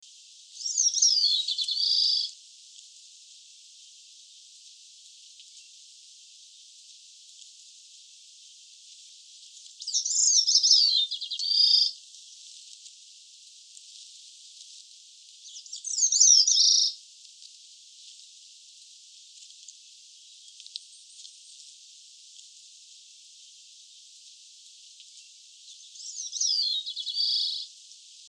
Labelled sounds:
Bicknell's Thrush (Catharus bicknelli)
- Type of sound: song
- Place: Whiteface Mountain, NY, United States
- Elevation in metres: 1400
- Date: 2008-07-12 12:30